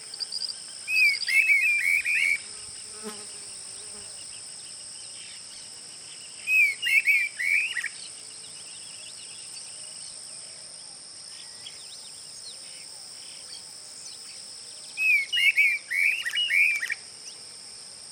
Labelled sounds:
Streamer-tailed Tyrant (Gubernetes yetapa)
- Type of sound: song
- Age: adult
- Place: Taquaral de Goiás, Taquaral de Goiás, Goiás, Brazil
- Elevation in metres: 750
- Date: 2022-12-19 8:40
- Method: in the hand